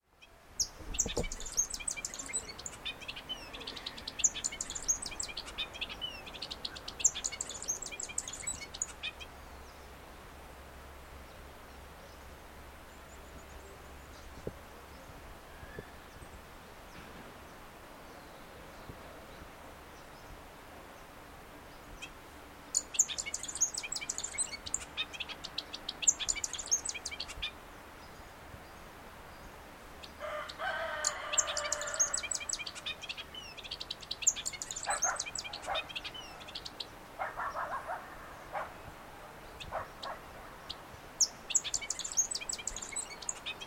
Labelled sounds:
Golden-rumped Euphonia (Chlorophonia cyanocephala)
- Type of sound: song
- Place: Yaruquí, Distrito Metropolitano de Quito, Pichincha, Ecuador
- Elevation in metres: 2600
- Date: 2016-07-03 08:00
- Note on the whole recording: Singing from leafless tree on scrubby hillside on edge of village